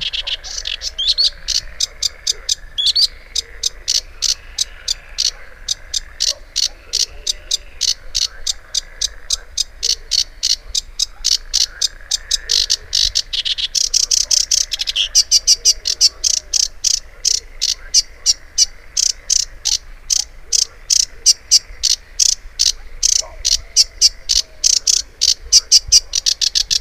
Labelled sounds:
Sedge Warbler (Acrocephalus schoenobaenus)
- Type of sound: song